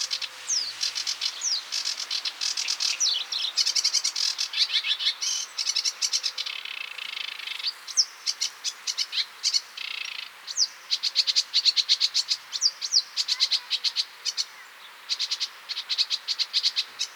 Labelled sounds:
Sedge Warbler (Acrocephalus schoenobaenus)
- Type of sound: song